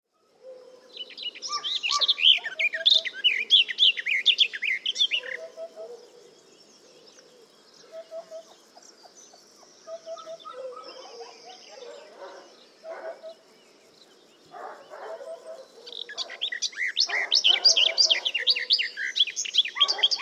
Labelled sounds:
Garden Warbler (Sylvia borin)
- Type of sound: song
- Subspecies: borin
- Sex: male
- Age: adult
- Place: Embalse da Fervenza, Brandomil, Zas, Galicia, Spain
- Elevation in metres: 280
- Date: 2023-06-11 12:30